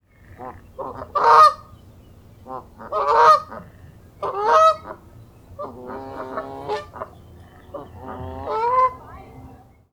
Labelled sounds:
Canada Goose (Branta canadensis)
- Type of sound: alarm call, call
- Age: adult
- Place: Capodimonte, Province of Viterbo, Lazio, Italy
- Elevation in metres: 300
- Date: 2023-06-02 10:30
- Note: Introduced species